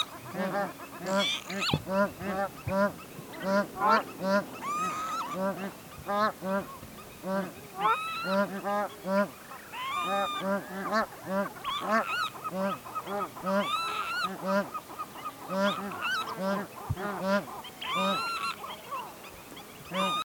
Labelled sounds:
Bar-headed Goose (Anser indicus)
- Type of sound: call